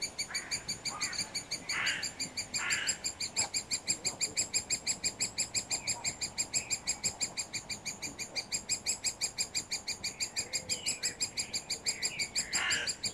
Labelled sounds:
Great Spotted Woodpecker (Dendrocopos major)